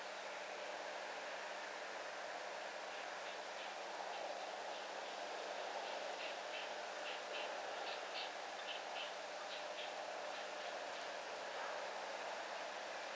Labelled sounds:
Red-legged Partridge (Alectoris rufa)
- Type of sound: nocturnal flight call
- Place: Aljarafe (near Sanlúcar la Mayor), Sevilla, Andalucía, Spain
- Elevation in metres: 140
- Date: 2024-03-07 05:45
- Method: in the hand